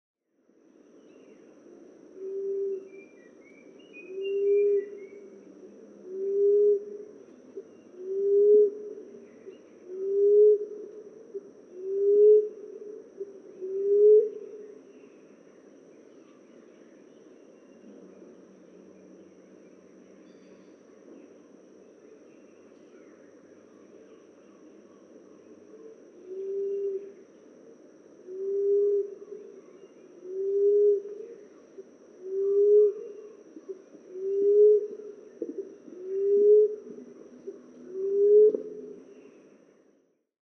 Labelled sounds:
Common Emerald Dove (Chalcophaps indica)
- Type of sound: song
- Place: Kitulgala village area, Sri Lanka
- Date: 2016-03-21 7:00